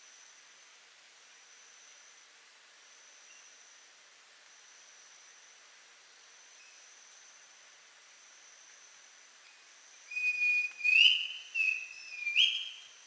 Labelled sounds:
Brown-winged Schiffornis (Schiffornis turdina)
- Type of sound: song